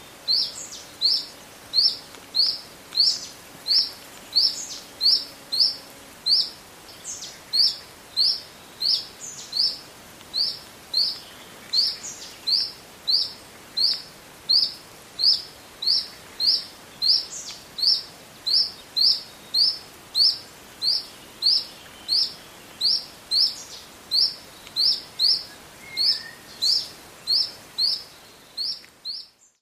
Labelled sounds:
Common Chiffchaff (Phylloscopus collybita)
- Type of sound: call